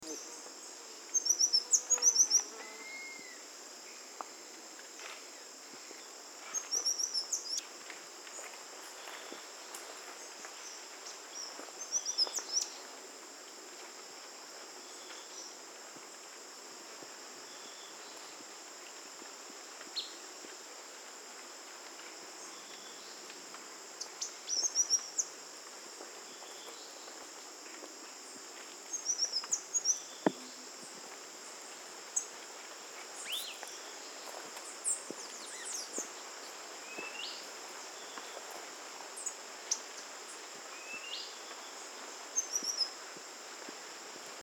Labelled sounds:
White-winged Tanager (Piranga leucoptera)
- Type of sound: song
- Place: Plataforma, San Martin, Peru
- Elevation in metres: 1600
- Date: 2013-09-21 15:50
- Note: Neat bird! High-pass <300 Hz, volume up